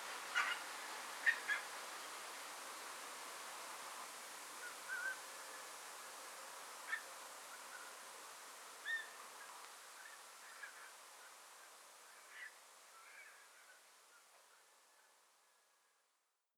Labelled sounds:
Eurasian Curlew (Numenius arquata)